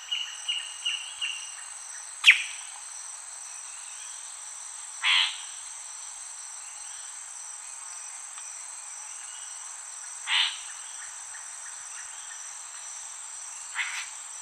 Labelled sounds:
White-lined Antbird (Myrmoborus lophotes)
- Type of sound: call